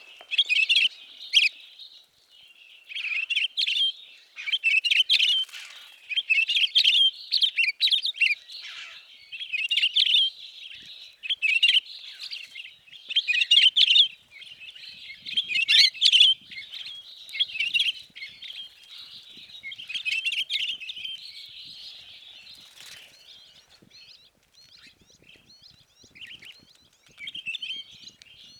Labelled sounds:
African Crimson-winged Finch (Rhodopechys alienus)
- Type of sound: call
- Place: Oukaimeden, Marrakesh-Tensift-Al Haouz, Morocco
- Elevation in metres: 2700
- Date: 2014-02-18 07:30